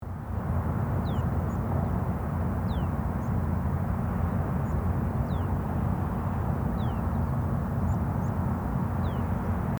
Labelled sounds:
Lapland Longspur (Calcarius lapponicus)
- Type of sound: call, flight call
- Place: Maasvlakte 2 (near Maasvlakte Rotterdam), Rotterdam, Zuid-Holland, Netherlands
- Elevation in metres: 0
- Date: 2019-10-19 10:00